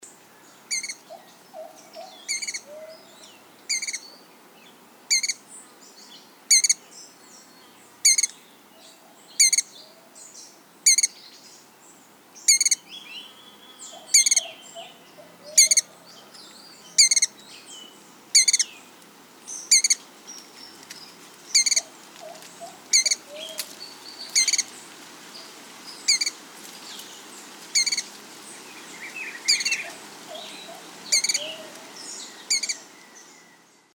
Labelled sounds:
Brazilian Ruby (Clytolaema rubricauda)
- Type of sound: song
- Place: Serra dos Orgaos National Park. Teresopolis, Brazil
- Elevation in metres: 1300
- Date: 2002-09-12 13:36
- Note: Pedra do Sino trail. Montane forest. Female-plumaged, perched on hanging vine